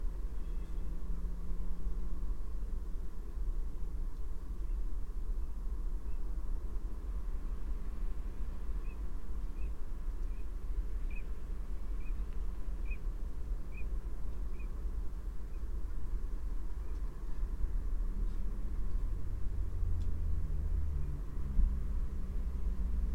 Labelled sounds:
Eurasian Teal (Anas crecca)
- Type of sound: nocturnal flight call
- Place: Great Britain, North Yorkshire, England, United Kingdom
- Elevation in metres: 30
- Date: 2021-04-06 23:30